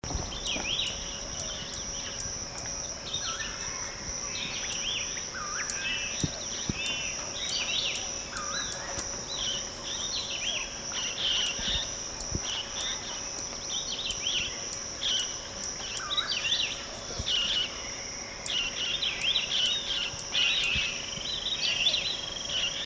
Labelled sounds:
Dotted Tanager (Ixothraupis varia)
- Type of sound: song
- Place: ZF2 km 34, 80km north of Manaus, Brazil
- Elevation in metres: 110
- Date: 2018-07-12 08:00